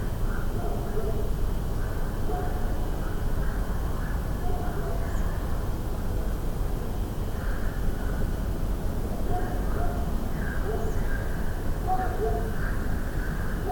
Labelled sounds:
Hawfinch (Coccothraustes coccothraustes)
- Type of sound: flight call, nocturnal flight call
- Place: Kortrijk, West-Vlaanderen, Vlaanderen, Belgium
- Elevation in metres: 20
- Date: 2020-05-09 03:00
- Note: Recorded at night, in an urban area, migrating bird